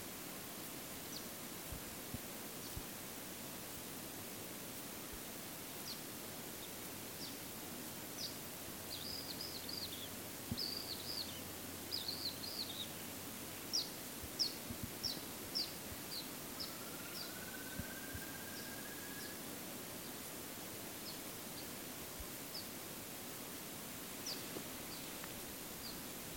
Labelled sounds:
Grey-rumped Swift (Chaetura cinereiventris)
- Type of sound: call, flight call, song
- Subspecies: cinereiventris
- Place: Doutor Pedrinho, Santa Catarina, Brazil
- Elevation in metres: 750
- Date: 2018-07-07 10:00